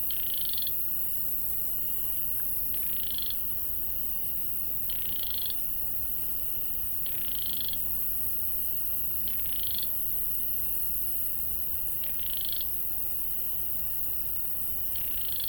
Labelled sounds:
Baillon's Crake (Zapornia pusilla)
- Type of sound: song